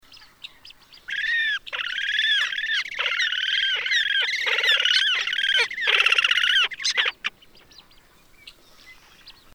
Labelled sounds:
Horned Grebe (Podiceps auritus)
- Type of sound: call
- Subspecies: cornutus
- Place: Burke County prairie potholes, North Dakota, United States
- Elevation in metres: 750
- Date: 2012-06-08 10:00
- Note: calls from a pair of birds as the bird on the next went in to the water and seemed to display with the other of the pair